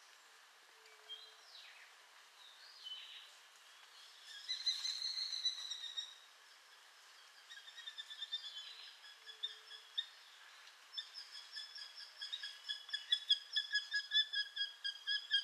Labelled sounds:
Bat Falcon (Falco rufigularis)
- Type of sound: call